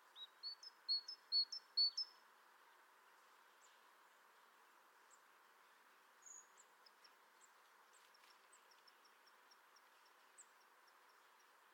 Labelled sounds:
Great Tit (Parus major)